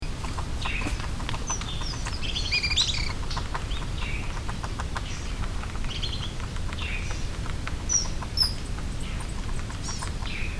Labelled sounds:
Scarlet-backed Woodpecker (Veniliornis callonotus)
- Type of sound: drumming
- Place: Bosque de Pómac, north of Chiclayo, Lambayeque, Peru
- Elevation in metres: 200
- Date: 2008-08-01 7:00